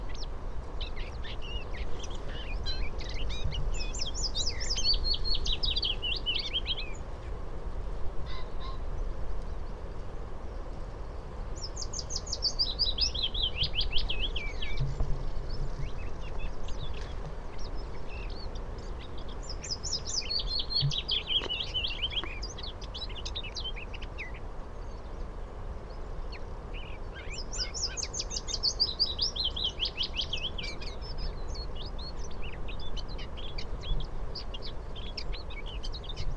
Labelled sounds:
Willow Warbler (Phylloscopus trochilus)
- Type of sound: song
- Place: Derrynafinnia, County Cork, Ireland
- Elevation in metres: 10
- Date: 2021-04-24 10:00